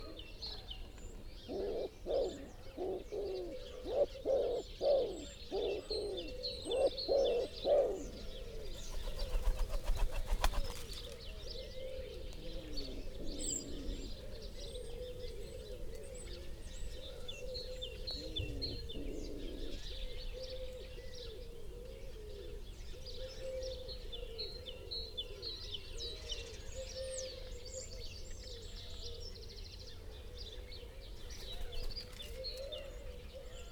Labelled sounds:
Common Wood Pigeon (Columba palumbus)